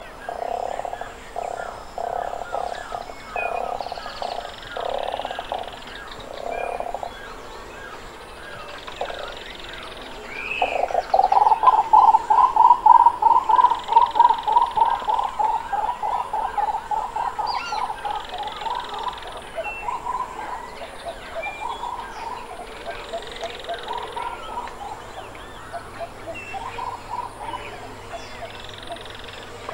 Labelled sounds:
Green Ibis (Mesembrinibis cayennensis)
- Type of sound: ID certainty 100%. (Archiv. tape 173 side A track 46 seq. A)